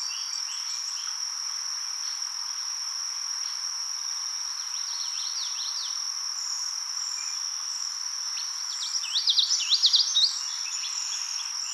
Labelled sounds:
Common Yellowthroat (Geothlypis trichas)
- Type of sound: song